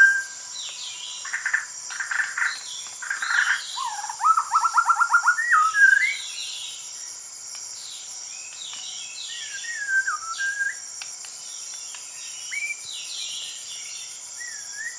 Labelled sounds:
White-crowned Shama (Copsychus stricklandii)
- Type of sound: song